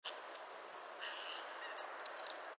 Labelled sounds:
Long-tailed Tit (Aegithalos caudatus)
- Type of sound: call
- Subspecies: caudatus
- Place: Półwysep Helski, Poland
- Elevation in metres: 0
- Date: 2018-10-06 06:00